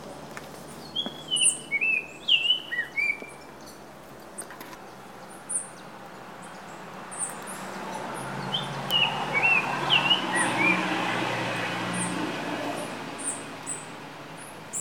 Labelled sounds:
Black-thighed Grosbeak (Pheucticus tibialis)
- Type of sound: song
- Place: Casa Tangara dowii - for birdwatching, Provincia de Cartago, Costa Rica
- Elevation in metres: 2000
- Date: 2019-07-22 06:30